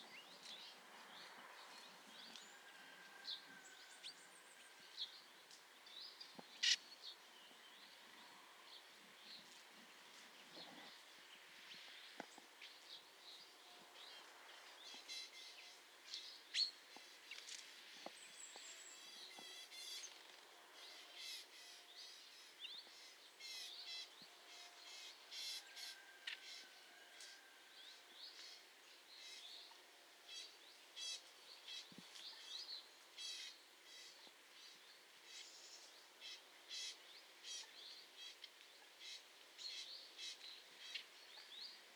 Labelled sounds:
Eurasian Reed Warbler (Acrocephalus scirpaceus)